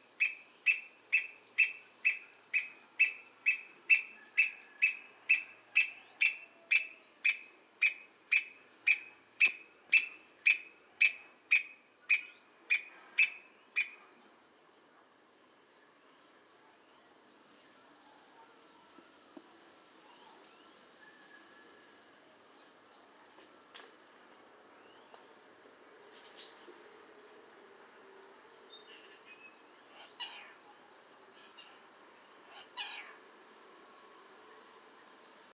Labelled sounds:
Squirrel Cuckoo (Piaya cayana)